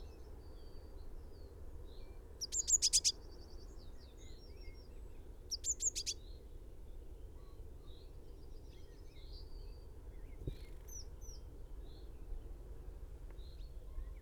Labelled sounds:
Eurasian Blue Tit (Cyanistes caeruleus)
- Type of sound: call
- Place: Ryedale District (near West Lutton), North Yorkshire, England, United Kingdom
- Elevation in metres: 100
- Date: 2016-04-21 07:18